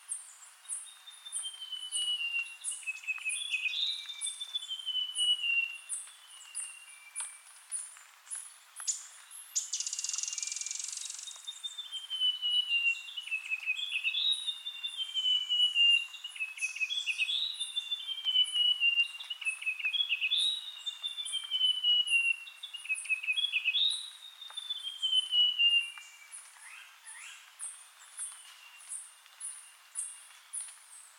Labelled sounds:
Russet-crowned Warbler (Myiothlypis coronata)
- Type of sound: duet
- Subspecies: elata
- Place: Nanegalito (near Tandayapa), Distrito Metropolitano de Quito, Pichincha, Ecuador
- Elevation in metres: 2300
- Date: 2016-10-04 07:00